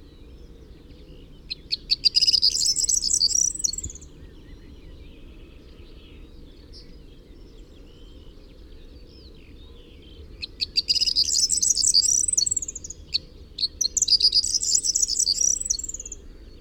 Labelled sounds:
Corn Bunting (Emberiza calandra)
- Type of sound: song